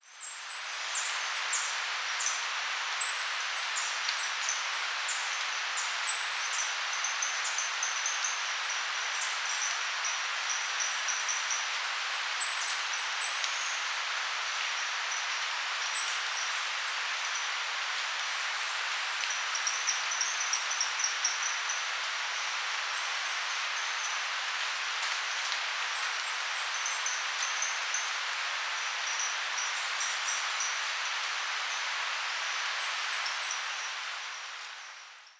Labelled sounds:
Indigo Flowerpiercer (Diglossa indigotica)
- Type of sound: call
- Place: Reserva Natural río Ñambí, Vereda el Barro, Altaquer, Barbacoas, Nariño., Colombia
- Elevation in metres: 1400
- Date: 2014-01-25 12:06
- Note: Distance: 25 m to mic. ID accurancy: 100%. Habitat: Subcanopy of low montane rain forest. Code: NAMBI _1413. TASCAM DR 100 MKII with Sennheiser ME 66